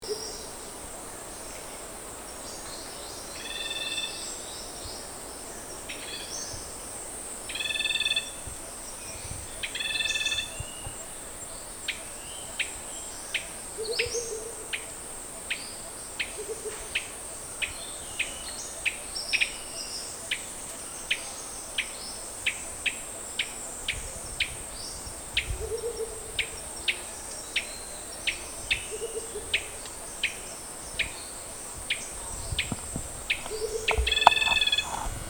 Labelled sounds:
White-eared Tailorbird (Orthotomus cinereiceps)
- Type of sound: call
- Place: Mindanao; Zamboanga, Intake, Philippines
- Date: 2009-12-07
- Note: Previously published on AVoCet as AV8114. Certainty: 100%. ID determined by: not specifically indicated; recordist normally sees birds recorded and indicates if any question. GPS: estimate